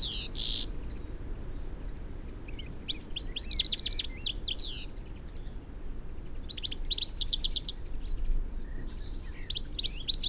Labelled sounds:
European Goldfinch (Carduelis carduelis)
- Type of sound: call, song
- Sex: male
- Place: Ryedale District (near Helperthorpe), North Yorkshire, England, United Kingdom
- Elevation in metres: 80
- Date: 2012-04-27 07:07
- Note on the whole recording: Goldfinch soundscape ... not filtered ... parabolic ... windy